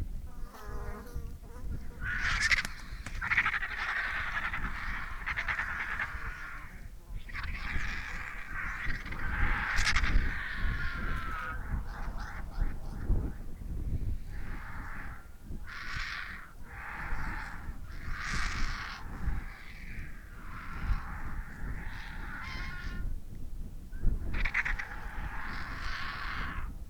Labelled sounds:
Griffon Vulture (Gyps fulvus)
- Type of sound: call